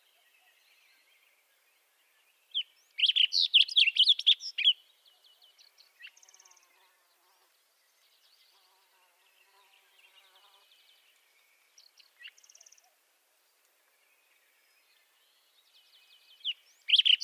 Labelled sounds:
Blue Grosbeak (Passerina caerulea)
- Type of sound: song